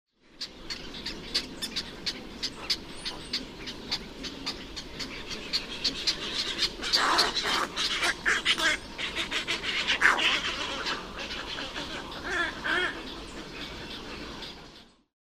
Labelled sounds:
Dimorphic Egret (Egretta dimorpha)
- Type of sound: call
- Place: Tsarasaotra park, Antananarivo, Madagascar
- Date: 2012-10-15 09:00